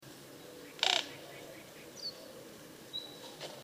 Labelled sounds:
Greater Roadrunner (Geococcyx californianus)
- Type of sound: bill rattle
- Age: adult
- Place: Zona de Restauración Laguna Grande, Baja California, Mexico
- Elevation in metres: 10
- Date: 2021-05-15 09:37
- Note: perched several meters up in a tree; I failed to record two earlier rattles